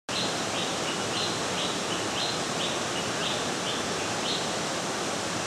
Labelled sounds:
Macleay's Honeyeater (Xanthotis macleayanus)
- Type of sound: song
- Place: Kamerunga, Queensland, Australia
- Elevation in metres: 80
- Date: 2013-05-26 10:00
- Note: Singing coming from canopy of Stoney Creek - rainforest at low altitude. After getting a tip from someone, I'm now happy that it's a Macleay's Honeyeater. I have seen the species before, but not heard it